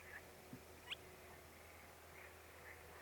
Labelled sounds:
Spotted Crake (Porzana porzana)
- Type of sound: aberrant, alarm call
- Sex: male
- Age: adult
- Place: Arrondissement d'Abbeville (near Forest-Montiers), Somme, Hauts-de-France, France
- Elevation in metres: 0
- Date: 2021-06-17 01:27
- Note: The first call of the recording XC690296